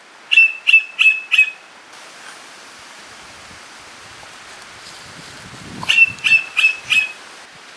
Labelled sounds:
Ochre-backed Woodpecker (Celeus ochraceus)
- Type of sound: song
- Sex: female
- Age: adult
- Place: Santa Rita do Novo Destino, Goiás, Chácara Jayrson, Brazil
- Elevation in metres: 500
- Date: 2022-06-11 8:23